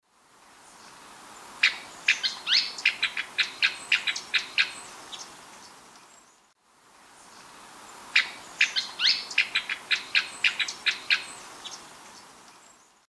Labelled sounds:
Rufous-crowned Tody-Flycatcher (Poecilotriccus ruficeps)
- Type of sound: alarm call
- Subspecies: rufigenis
- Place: Pichincha: 1-4 km SSW of Tandayapa, Ecuador
- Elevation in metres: 1900